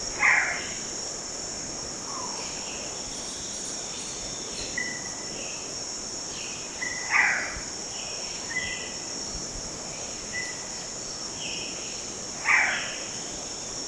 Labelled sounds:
Bornean Banded Pitta (Hydrornis schwaneri)
- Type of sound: song
- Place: Danum Valley Field Centre, Danum Valley, Sabah, Borneo, Malaysia
- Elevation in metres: 160
- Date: 2015-08-18 13:00